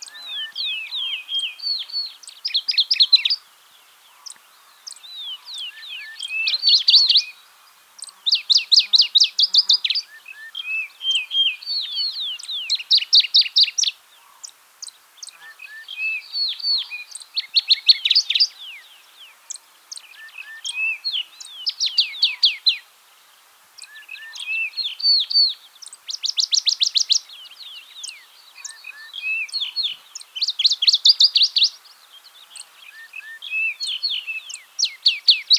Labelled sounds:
Dusky Warbler (Phylloscopus fuscatus)
- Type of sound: song